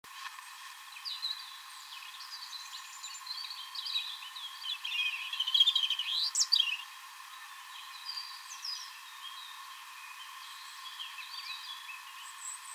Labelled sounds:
European Robin (Erithacus rubecula)
- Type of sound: song
- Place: Valdoviño-Galicia, Spain
- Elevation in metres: 50
- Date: 2014-03-28 17:30